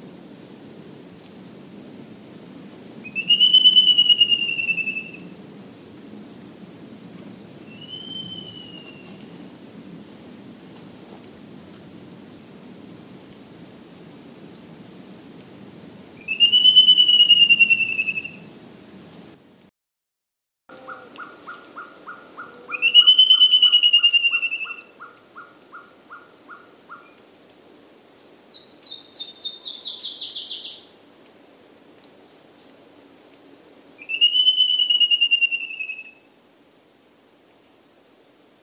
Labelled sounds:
Slaty-crowned Antpitta (Grallaricula nana)